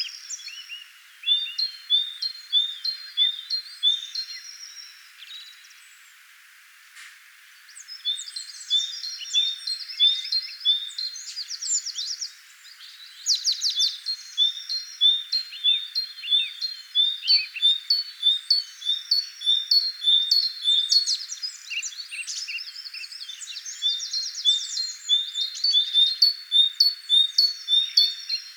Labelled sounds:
Great Tit (Parus major)
- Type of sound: song